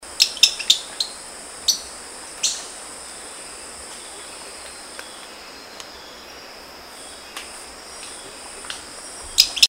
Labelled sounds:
Red-capped Manakin (Ceratopipra mentalis)
- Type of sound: call
- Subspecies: ignifera
- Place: Los Cusingos, Alexander Skutch Farm, Costa Rica
- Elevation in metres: 500
- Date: 2012-07-07
- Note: Male following a female round